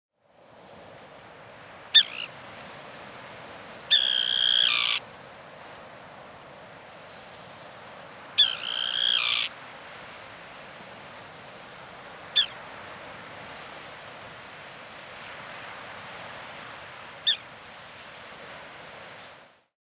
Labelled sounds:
Common Tern (Sterna hirundo)
- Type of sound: flight call
- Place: Cape Lookout, Carteret County, North Carolina, United States
- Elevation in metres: 0
- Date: 2015-07-07 10:57
- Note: hovering over my head along beach near nesting area